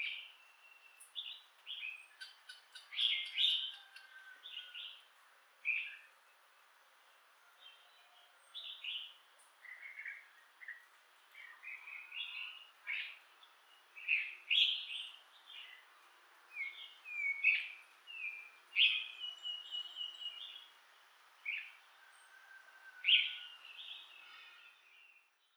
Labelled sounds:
Red-whiskered Bulbul (Pycnonotus jocosus)
- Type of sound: call